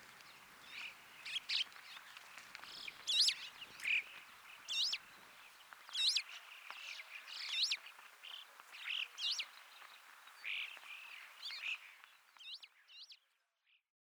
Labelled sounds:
Alpine Chough (Pyrrhocorax graculus)
- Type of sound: call